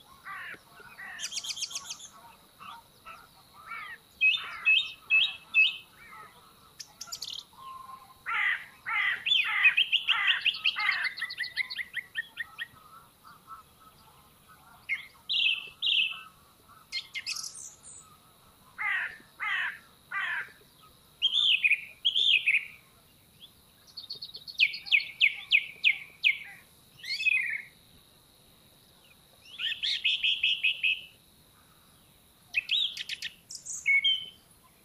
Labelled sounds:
Song Thrush (Turdus philomelos)
- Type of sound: song